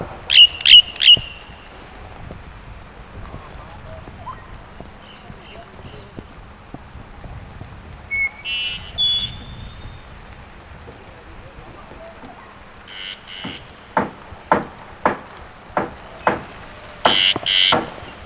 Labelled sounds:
Red-cheeked Parrot (Geoffroyus geoffroyi)
- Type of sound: song
- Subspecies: aruensis
- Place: Agats, Papua, Indonesia
- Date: 2010-10-31 12:05